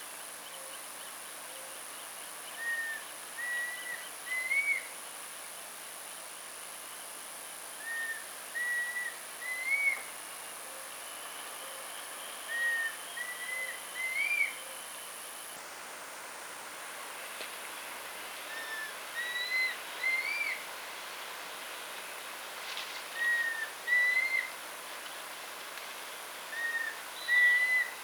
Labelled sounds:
Cinnamon Attila (Attila cinnamomeus)
- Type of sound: song